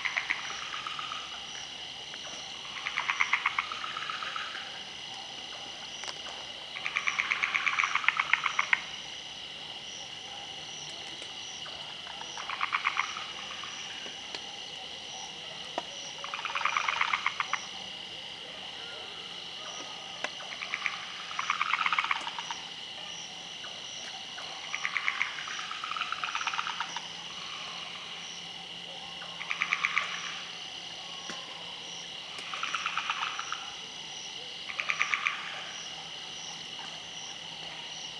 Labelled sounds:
Common Skittering Frog (Euphlyctis cyanophlyctis)
- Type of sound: advertisement call